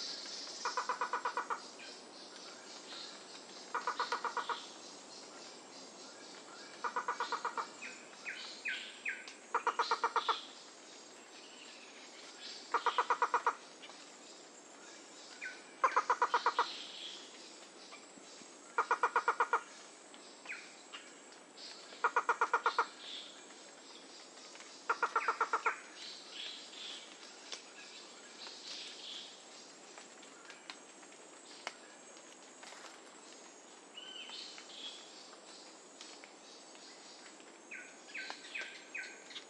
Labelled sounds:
Red-legged Crake (Rallina fasciata)